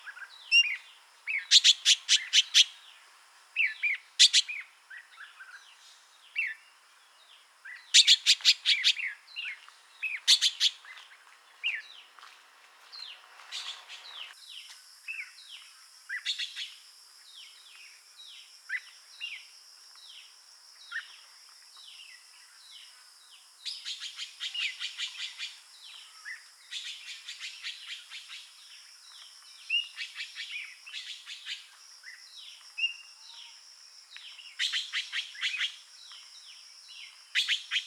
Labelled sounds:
Red-billed Blue Magpie (Urocissa erythroryncha)
- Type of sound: call
- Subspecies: erythroryncha
- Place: Pak Sha O, Sai Kung District, New Territories, Hong Kong, China
- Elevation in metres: 70
- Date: 2021-05-02 15:30